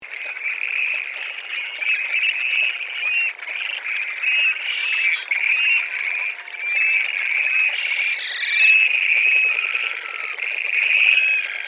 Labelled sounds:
Clark's Grebe (Aechmophorus clarkii)
- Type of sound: call
- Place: Lake Henry, Crowley Co., Colorado, United States
- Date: 2008-05-01 14:00
- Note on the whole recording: calls from a colony of mostly Clark's Grebes, with a few Western Grebes thrown in